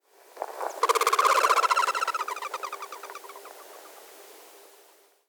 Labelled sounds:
Golden-spotted Ground Dove (Metriopelia aymara)
- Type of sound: flight call
- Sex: female, male
- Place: Visviri, Chile
- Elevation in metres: 4100
- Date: 2019-08-02 10:00